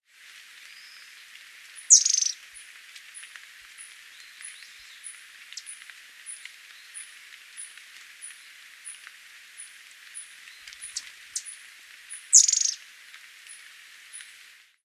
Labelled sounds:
Cinnamon Flycatcher (Pyrrhomyias cinnamomeus)
- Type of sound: song
- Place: Villa Rica-Oxapampa road, Pasco, Peru
- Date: 2008-08-03 11:30
- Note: ID certainty 100%. (Archiv. tape 536 side A track 149 seq. A)